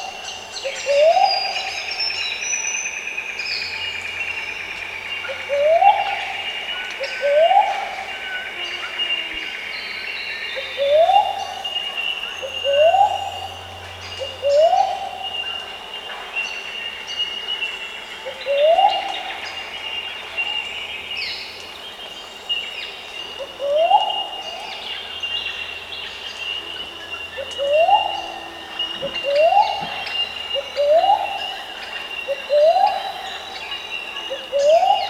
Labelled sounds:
Brown Cuckoo-Dove (Macropygia phasianella)
- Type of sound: call